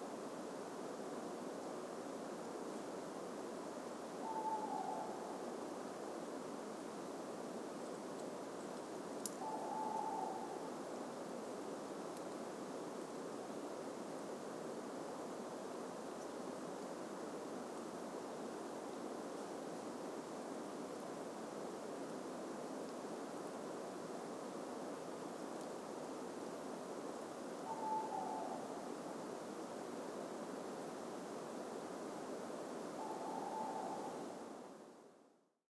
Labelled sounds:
Tawny Owl (Strix aluco)
- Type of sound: song